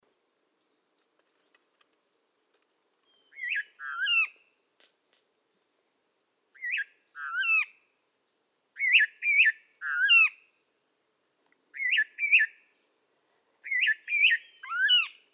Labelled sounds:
Plain Laughingthrush (Pterorhinus davidi)
- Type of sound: song
- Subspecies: davidi
- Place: Badaling National Forest Park, Yanqing, Beijing, China
- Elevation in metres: 750
- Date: 2018-09-09 06:30